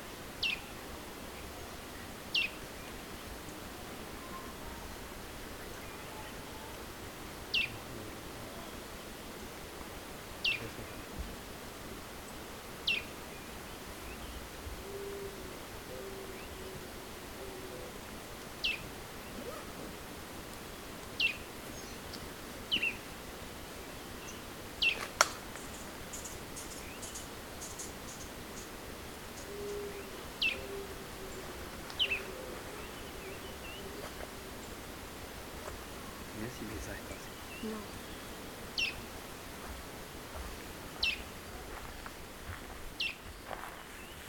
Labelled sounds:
Bran-colored Flycatcher (Myiophobus fasciatus)
- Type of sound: call